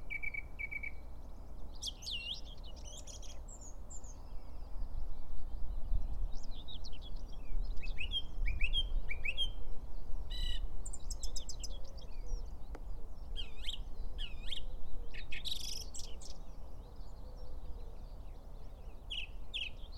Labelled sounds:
Song Thrush (Turdus philomelos)
- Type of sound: song